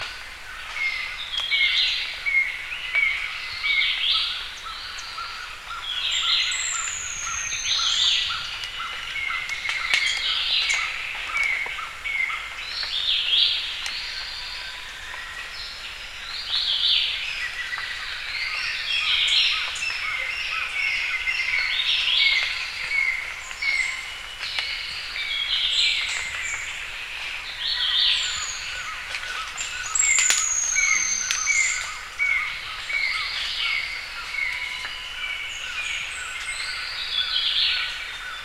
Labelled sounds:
Sclater's Antwren (Myrmotherula sclateri)
- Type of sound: song
- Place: Rio Cristalino Jungle Lodge, Mato Grosso, Brazil
- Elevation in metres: 200
- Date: 2005-07-26 09:00
- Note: ID certainty 100%. (Archiv. tape 375 side B track 33 seq. C)